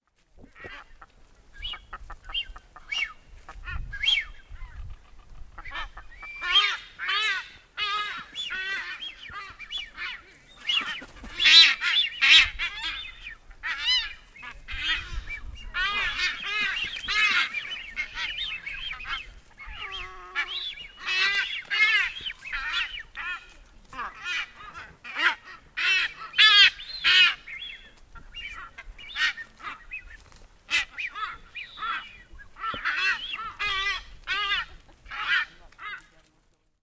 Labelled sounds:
Nazca Booby (Sula granti)
- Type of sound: begging call, call
- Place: Isla Genovesa, Galapagos, Ecuador
- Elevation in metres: 40
- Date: 2016-07-30 08:30
- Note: Adults and young calling at nest in loose colony